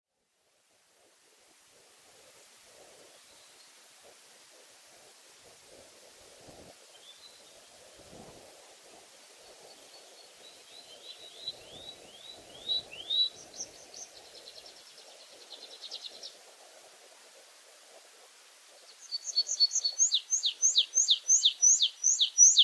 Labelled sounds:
Tree Pipit (Anthus trivialis)
- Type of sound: song
- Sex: male
- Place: Chernyovi Bachiyi, Koprivshtitsa, Sofia Province, Bulgaria
- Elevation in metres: 1200
- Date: 2017-05-18 09:48
- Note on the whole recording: Full song!